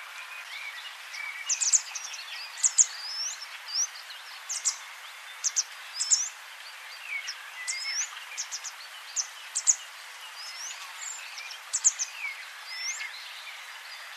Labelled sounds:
Grey Wagtail (Motacilla cinerea)